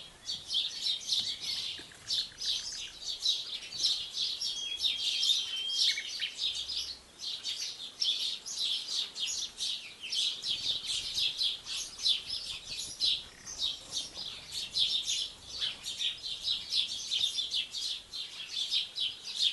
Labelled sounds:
House Sparrow (Passer domesticus)